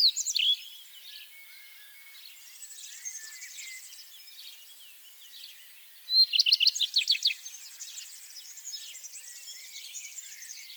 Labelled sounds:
Common Redstart (Phoenicurus phoenicurus)
- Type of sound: song